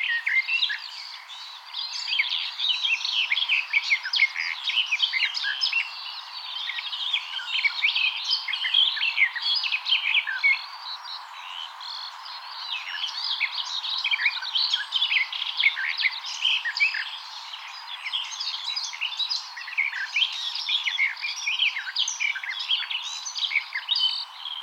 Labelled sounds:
Garden Warbler (Sylvia borin)
- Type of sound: song